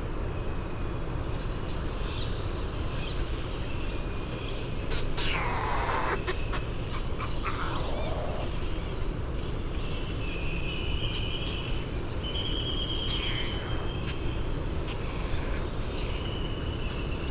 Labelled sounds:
Laysan Albatross (Phoebastria immutabilis)
- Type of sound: call